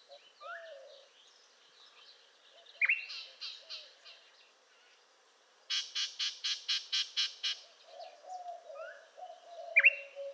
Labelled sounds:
Yellow-breasted Chat (Icteria virens)
- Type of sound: song